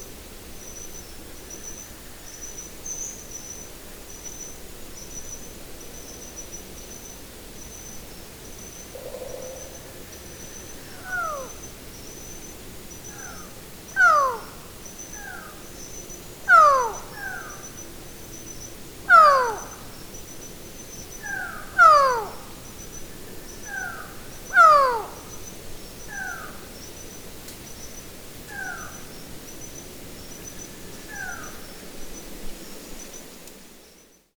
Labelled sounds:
Collared Forest Falcon (Micrastur semitorquatus)
- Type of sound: song